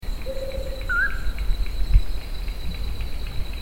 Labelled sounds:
Short-tailed Nighthawk (Lurocalis semitorquatus)
- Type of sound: flight call
- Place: Monte Alegre, Telêmaco Borba, Paraná, Brazil
- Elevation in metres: 850
- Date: 2011-10-12 07:00